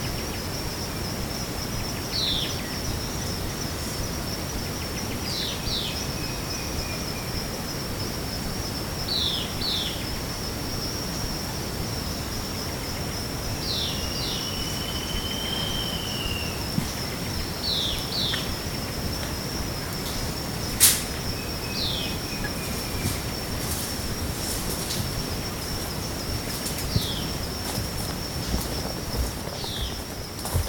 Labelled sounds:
Euler's Flycatcher (Lathrotriccus euleri)